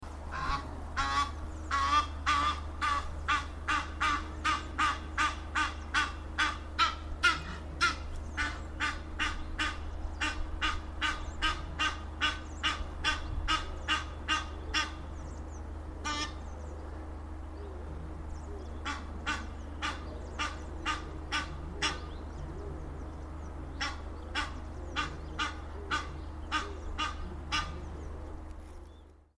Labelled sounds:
Egyptian Goose (Alopochen aegyptiaca)
- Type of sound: Alarm call
- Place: Desta Mender, Ethiopia
- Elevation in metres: 2620
- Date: 2010-12-07 10:00
- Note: Warning calls by adults with young